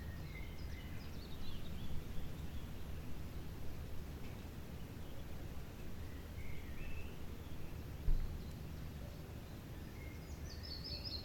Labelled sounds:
Willow Warbler (Phylloscopus trochilus)
- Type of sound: song